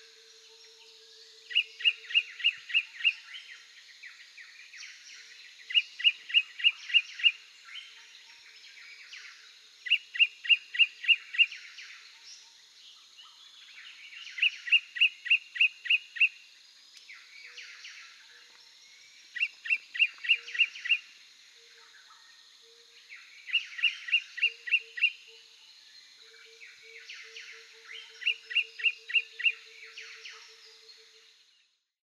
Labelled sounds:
Long-billed Forest Warbler (Artisornis moreaui)
- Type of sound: song